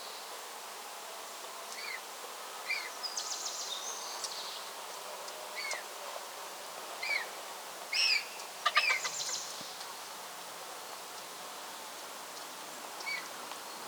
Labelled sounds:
Griffon Vulture (Gyps fulvus)
- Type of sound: call, various calls
- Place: Parque Nacional de Monfragüe (near Torrejón el Rubio), Cáceres, Extremadura, Spain
- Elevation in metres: 260
- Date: 2018-07-01 07:00